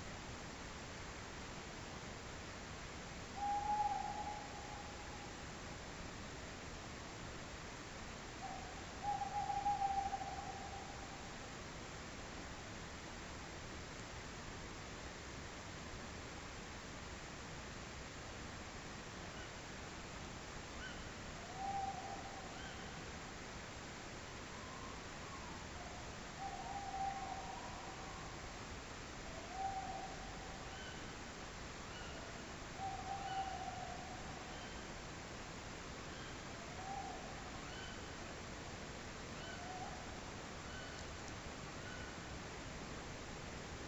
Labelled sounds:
Tawny Owl (Strix aluco)
- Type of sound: song